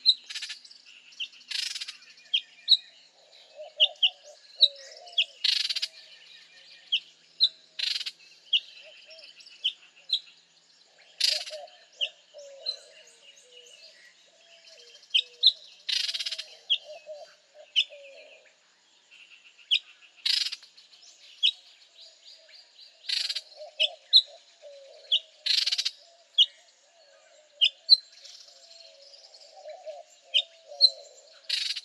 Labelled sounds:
Streak-backed Oriole (Icterus pustulatus)
- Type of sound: dawn song